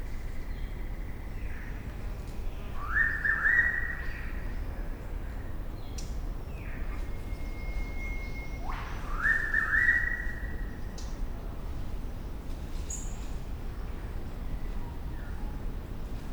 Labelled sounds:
Noisy Pitta (Pitta versicolor)
- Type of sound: song